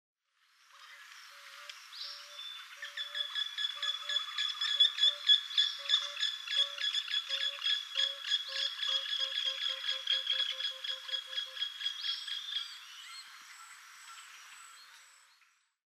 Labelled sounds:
Nubian Woodpecker (Campethera nubica)
- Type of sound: call
- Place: Sof Omar, Ethiopia
- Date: 2015-12-11 12:00